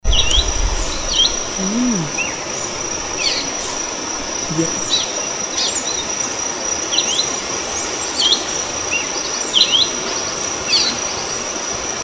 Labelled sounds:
Crimson-backed Tanager (Ramphocelus dimidiatus)
- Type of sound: call
- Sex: male
- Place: Libano, Tolima, Colombia
- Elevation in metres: 1530
- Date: 2013-03-08 14:30